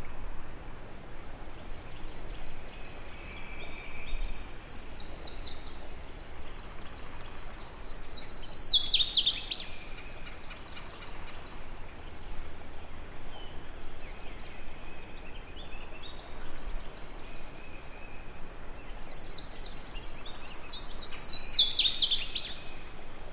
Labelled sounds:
Louisiana Waterthrush (Parkesia motacilla)
- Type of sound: song